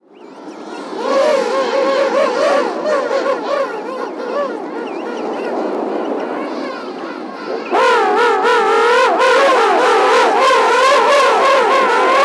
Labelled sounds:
King Penguin (Aptenodytes patagonicus)
- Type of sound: call
- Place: Sandy Bay, Macquarie Island, Australia
- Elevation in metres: 2
- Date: 2017-11-19 17:25
- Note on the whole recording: Recording equipment: Marantz PMD-661 mkIII / Sennheiser ME 67 Recording modified with Audacity 2.2.0: - normalized (-5.0 dB) - high pass filter (250 Hz / rolloff 36 dB) - fade in /fade out